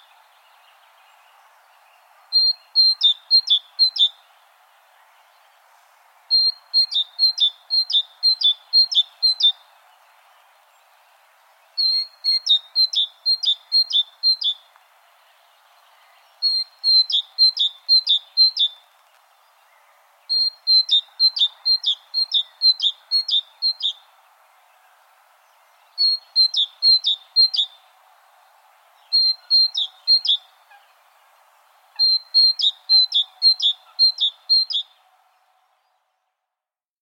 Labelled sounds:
Great Tit (Parus major)
- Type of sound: song